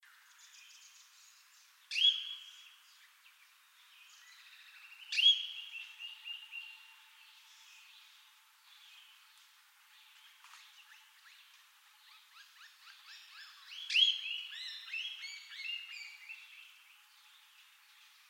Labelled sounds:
Grey-headed Parakeet (Psittacula finschii)
- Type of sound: call
- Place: Mae Ping, Thailand
- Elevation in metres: 440
- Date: 2015-02-25 08:30